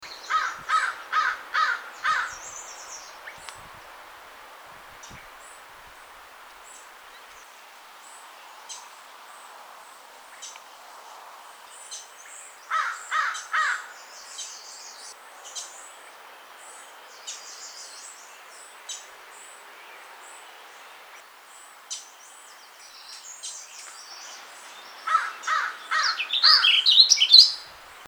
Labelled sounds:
American Crow (Corvus brachyrhynchos)
- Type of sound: call
- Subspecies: hesperis
- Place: Andrew Molera Park (near Big Sur), Monterey County, California, United States
- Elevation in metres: 30
- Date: 2015-05-18 06:40
- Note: heavily edited